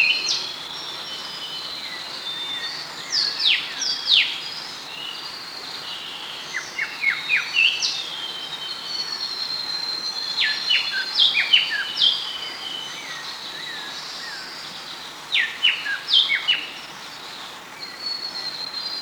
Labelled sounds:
Bornean Whistler (Pachycephala hypoxantha)
- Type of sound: song